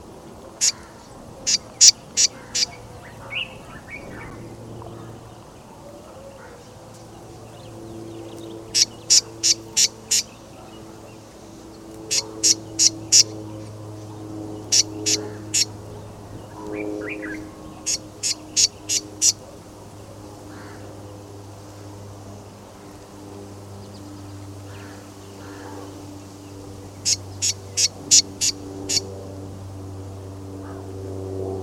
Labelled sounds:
Coastal Cisticola (Cisticola haematocephalus)
- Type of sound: call
- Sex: male
- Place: Dar es Salaam, Kinondoni, Dar es Salam, Tanzania
- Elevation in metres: 0
- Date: 2019-10-26 10:00